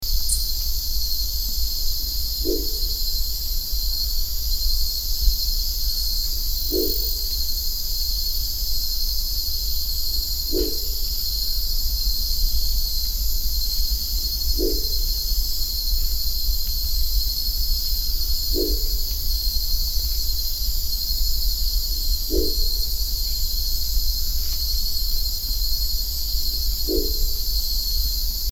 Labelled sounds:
Crested Owl (Lophostrix cristata)
- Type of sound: call
- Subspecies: cristata
- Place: Vaca Diez, Departamento del Beni, Bolivia
- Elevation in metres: 160
- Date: 2016-08-01 20:00